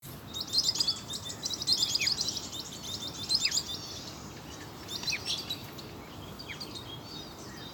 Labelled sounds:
Crimson Finch (Neochmia phaeton)
- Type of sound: song
- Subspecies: phaeton
- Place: Nightcliff, Darwin Municipality, Northern Territory, Australia
- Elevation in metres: 10
- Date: 2021-11-23 06:53